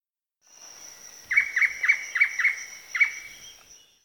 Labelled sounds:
Black-faced Antthrush (Formicarius analis)
- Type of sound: call
- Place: BDFFP, Amazonas state, Brazil
- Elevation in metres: 110